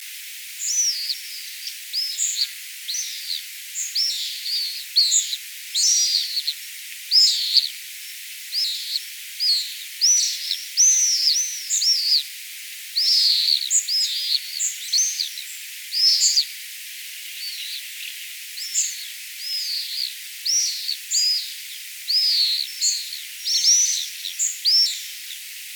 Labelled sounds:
Pallid Swift (Apus pallidus)
- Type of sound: call
- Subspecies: brehmorum
- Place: Mount Olympos, Limassol, Cyprus
- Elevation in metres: 1800
- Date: 2016-07-28 19:00
- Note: calls of a screaming party